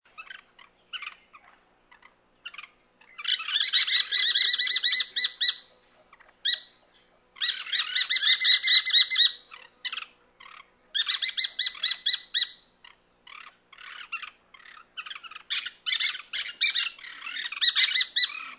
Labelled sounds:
Grey-breasted Parakeet (Pyrrhura griseipectus)
- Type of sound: call, song
- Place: Serra de Baturité, Ceará, Brazil
- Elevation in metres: 850
- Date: 2006-10-29